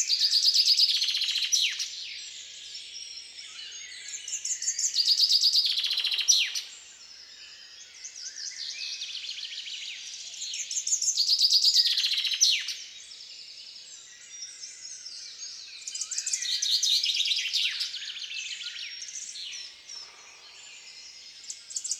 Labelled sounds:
Common Chaffinch (Fringilla coelebs)
- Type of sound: song